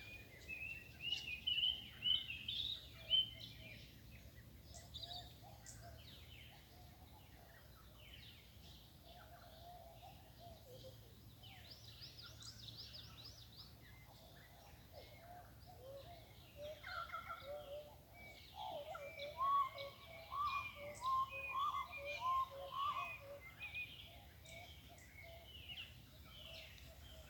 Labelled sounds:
Black Butcherbird (Melloria quoyi)
- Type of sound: song